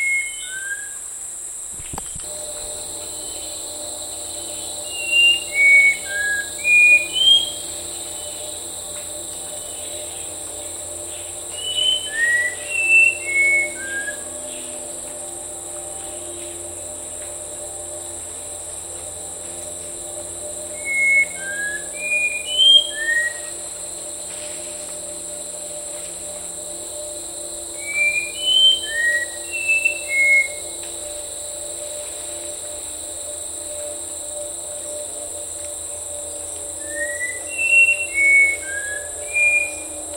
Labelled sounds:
Sooty-capped Babbler (Malacopteron affine)
- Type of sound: song